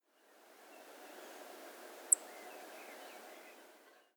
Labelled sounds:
Song Thrush (Turdus philomelos)
- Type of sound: flight call, nocturnal flight call
- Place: Tychy Hetmańska (near Tychy), Tychy, śląskie, Poland
- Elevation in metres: 260
- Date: 2020-03-19 03:37